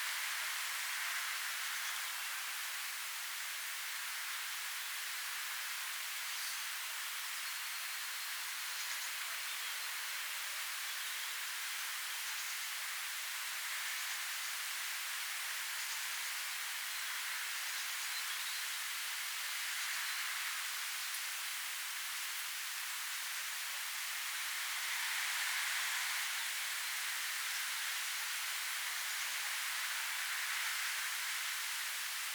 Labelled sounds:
Eurasian Blue Tit (Cyanistes caeruleus)
- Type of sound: song